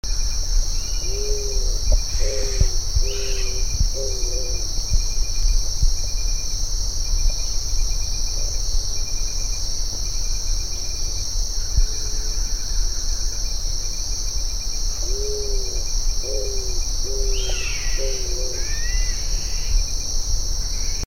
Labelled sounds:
Eared Dove (Zenaida auriculata)
- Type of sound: call
- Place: PROCOSARA, PN San Rafael, Paraguay
- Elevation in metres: 300
- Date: 2007-03-18